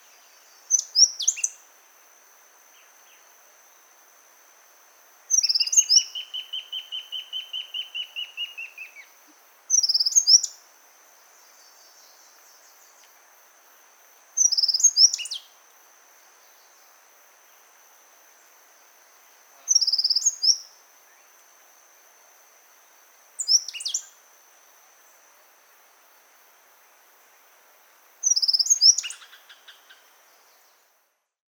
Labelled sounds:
White-winged Tanager (Piranga leucoptera)
- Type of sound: song